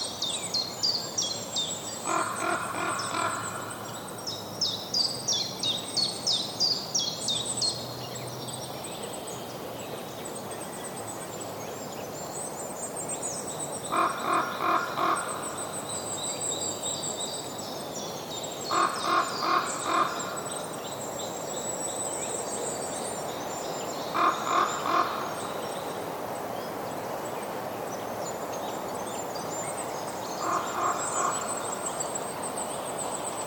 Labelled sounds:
Northern Raven (Corvus corax)